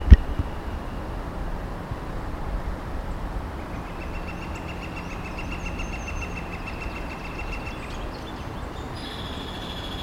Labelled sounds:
Hairy Woodpecker (Leuconotopicus villosus)
- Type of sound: song
- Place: New Jersey (near Mountainside), Union County, New Jersey, United States
- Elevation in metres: 100
- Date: 2019-04-19 09:00